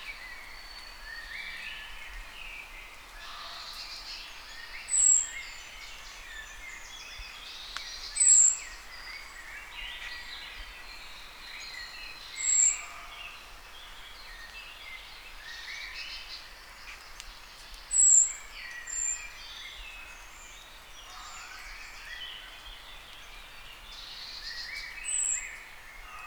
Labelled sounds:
Eurasian Treecreeper (Certhia familiaris)